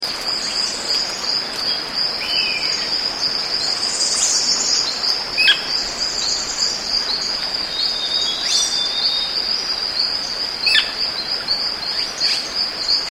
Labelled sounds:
Pacific Royal Flycatcher (Onychorhynchus occidentalis)
- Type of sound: calls
- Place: El Caucho, Tumbes reserved zone 00000 call, Peru
- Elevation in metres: 2
- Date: 2008-06-26 09:00